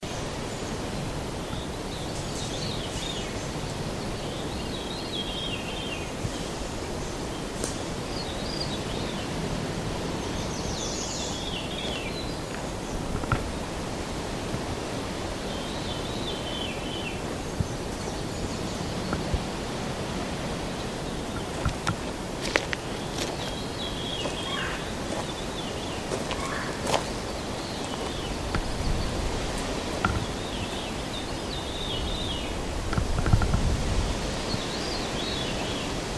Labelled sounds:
Veery (Catharus fuscescens)
- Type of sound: song
- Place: Bashakill, Sullivan, New York, United States
- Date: 2013-05-27 16:40
- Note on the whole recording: Rather far away, two countersinging males